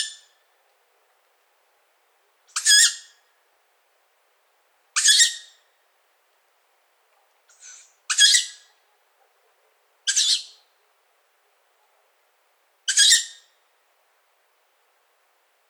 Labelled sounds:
Tawny Owl (Strix aluco)
- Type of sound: begging call